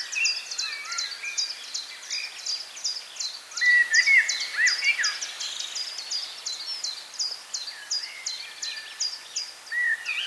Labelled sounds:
Common Blackbird (Turdus merula)
- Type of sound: song